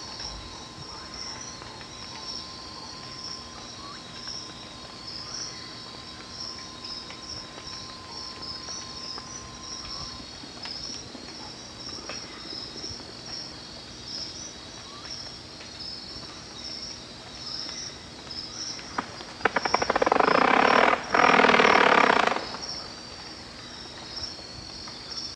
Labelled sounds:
Red-throated Piping Guan (Pipile cujubi)